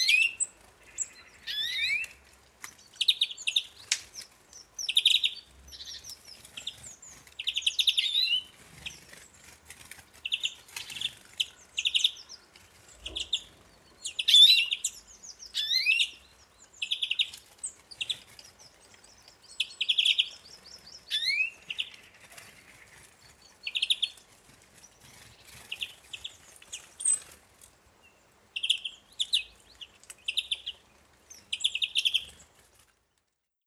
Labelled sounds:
European Greenfinch (Chloris chloris)
- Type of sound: call